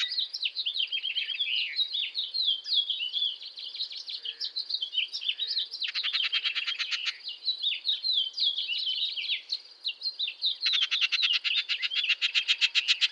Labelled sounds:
Bullock's Oriole (Icterus bullockii)